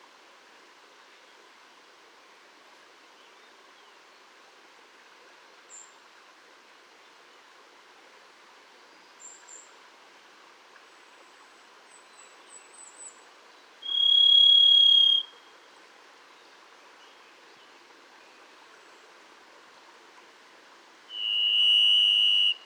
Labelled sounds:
Varied Thrush (Ixoreus naevius)
- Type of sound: song